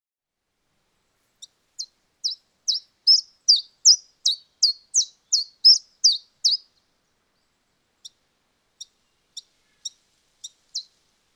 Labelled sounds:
Mountain Chiffchaff (Phylloscopus sindianus)
- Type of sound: call, song
- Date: 2019-07-01 12:02